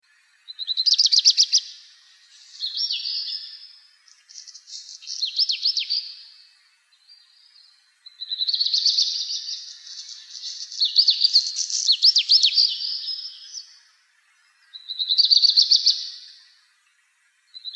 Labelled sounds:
Black Redstart (Phoenicurus ochruros)
- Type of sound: song
- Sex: male
- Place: Arrondissement de Clermont-Ferrand (near Royat), Puy-de-Dôme, Auvergne-Rhône-Alpes, France
- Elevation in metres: 480
- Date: 2020-07-02 05:00